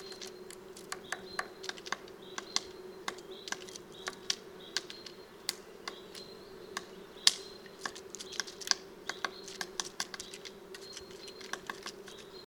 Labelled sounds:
Eurasian Three-toed Woodpecker (Picoides tridactylus)
- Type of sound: feeding